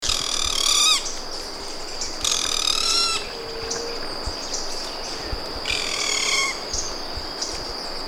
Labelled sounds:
Boat-billed Flycatcher (Megarynchus pitangua)
- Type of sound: call
- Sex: male
- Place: near La Concordia, Chiapas, Mexico
- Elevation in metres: 700
- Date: 2015-03-13 08:08